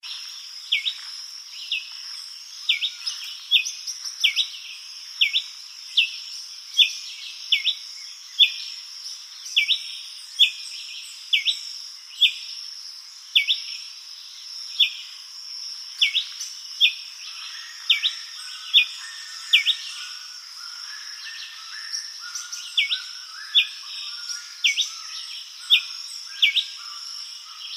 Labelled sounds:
Ruby-crowned Tanager (Tachyphonus coronatus)
- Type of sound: song
- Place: 6km north of Perequê, RJ, Brazil
- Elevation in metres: 20
- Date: 2015-12-10 06:05